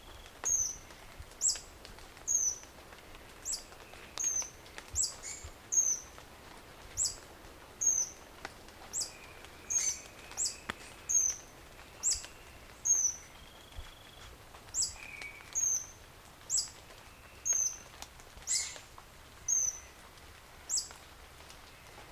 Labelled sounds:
Scale-throated Hermit (Phaethornis eurynome)
- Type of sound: song